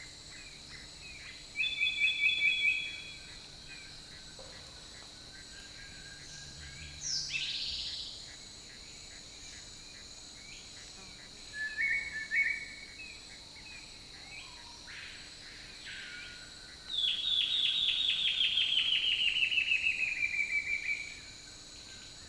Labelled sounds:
Lawrence's Thrush (Turdus lawrencii)